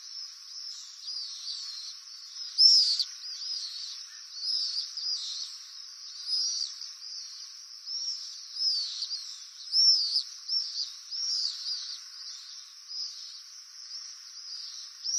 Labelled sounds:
Pallid Swift (Apus pallidus)
- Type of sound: flight call
- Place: Río Guadaíra, Spain
- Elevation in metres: 2
- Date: 2015-08-26 21:00
- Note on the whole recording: Gran congregación de vencejos pálidos volando sobre los cultivos, dando captura a los insectos presumiblemente plagas